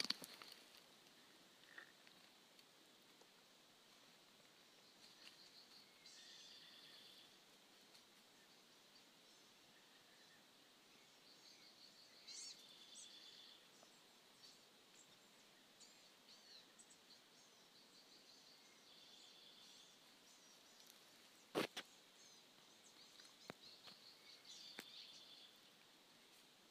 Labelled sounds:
Blue-grey Gnatcatcher (Polioptila caerulea)
- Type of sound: call
- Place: Yreka, Siskiyou County, California, United States
- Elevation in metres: 950
- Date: 2016-03-31 08:30
- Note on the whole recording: Early arrivals on breeding grounds